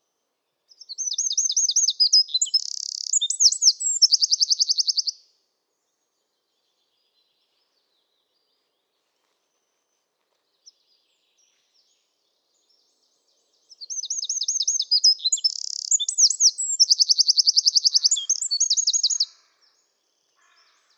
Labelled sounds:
Eurasian Wren (Troglodytes troglodytes)
- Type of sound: song